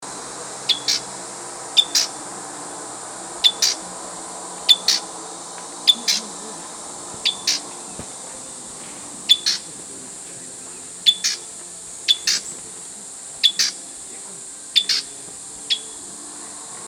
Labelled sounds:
Riverside Wren (Cantorchilus semibadius)
- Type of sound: call
- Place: Rincon, Osa, Puntarenas, Costa Rica
- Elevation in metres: 10
- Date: 2019-07-27 06:00